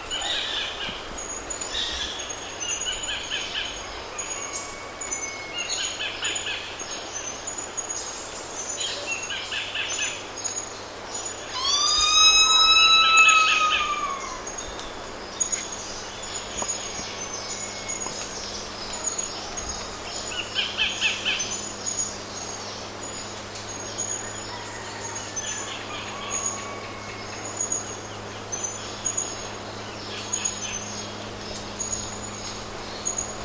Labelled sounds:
Philippine Megapode (Megapodius cumingii)